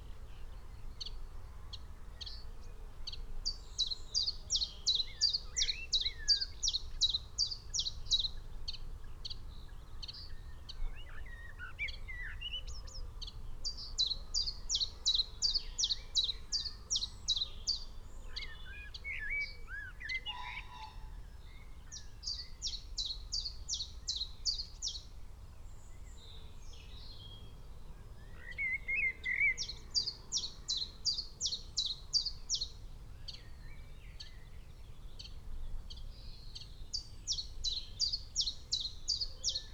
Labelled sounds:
Common Chiffchaff (Phylloscopus collybita)